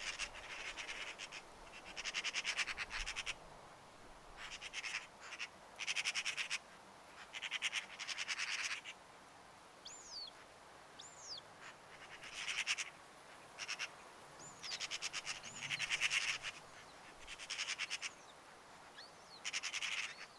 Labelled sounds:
Eurasian Magpie (Pica pica)
- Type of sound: call